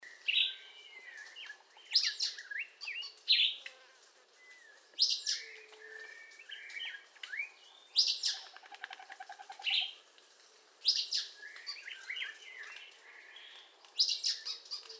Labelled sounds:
Yellow-green Vireo (Vireo flavoviridis)
- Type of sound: song
- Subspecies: hypoleucus
- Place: Arroyo La Aduana, Álamos, Sonora, Mexico
- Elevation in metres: 500
- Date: 2018-07-23 09:39